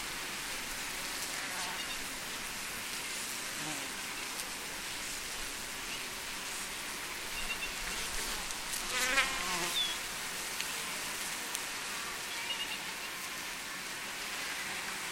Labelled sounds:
Corsican Finch (Carduelis corsicana)
- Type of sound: call